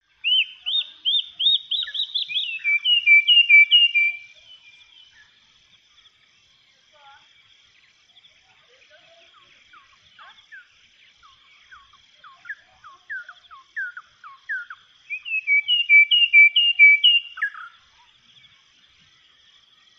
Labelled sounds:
Rüppell's Robin-Chat (Cossypha semirufa)
- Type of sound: mimicry/imitation, song
- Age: adult
- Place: Mandegee farm, oloitoktok, Kenya
- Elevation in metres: 1500
- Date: 2020-10-27 18:21
- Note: two birds responding to each other near the road